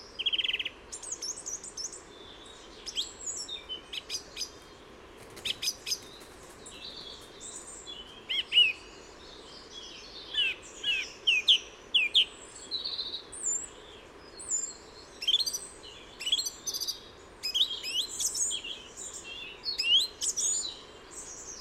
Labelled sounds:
Song Thrush (Turdus philomelos)
- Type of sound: Song at dusk